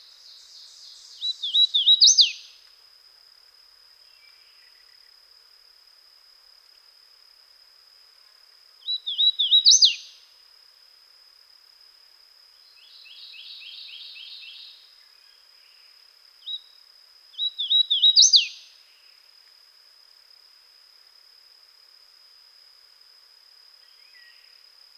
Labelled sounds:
Hooded Warbler (Setophaga citrina)
- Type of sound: song